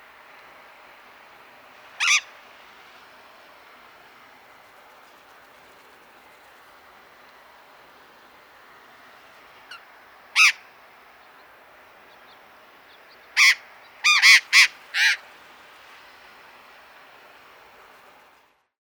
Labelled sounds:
Burrowing Parrot (Cyanoliseus patagonus)
- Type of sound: call